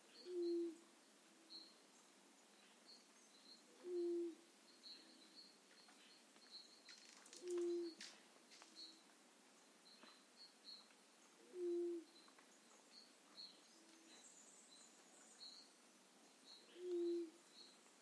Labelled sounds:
White-throated Quail-Dove (Zentrygon frenata)
- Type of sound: song